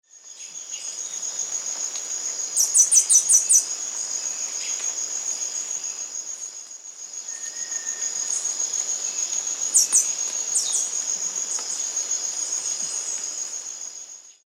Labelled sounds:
Bronzy Hermit (Glaucis aeneus)
- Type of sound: call
- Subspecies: columbiana
- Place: Esmeraldas: Playa de Oro, village and vicinity, Río Santiago, Ecuador
- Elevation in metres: 60